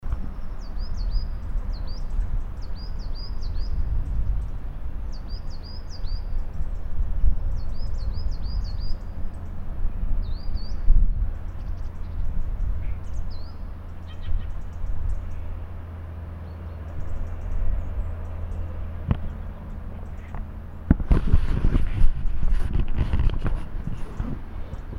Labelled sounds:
Coal Tit (Periparus ater)
- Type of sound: call, song
- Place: Olsztyn, Olsztyn, Warmińsko-Mazurskie, Poland
- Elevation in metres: 130
- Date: 2020-09-23 11:00